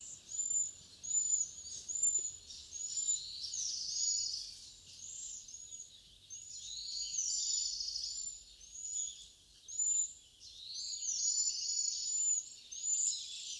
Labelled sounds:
Cedar Waxwing (Bombycilla cedrorum)
- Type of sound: call
- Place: MEX, Oax, oaxaca Jardin Botanico, Mexico
- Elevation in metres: 1600
- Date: 2021-03-28 06:30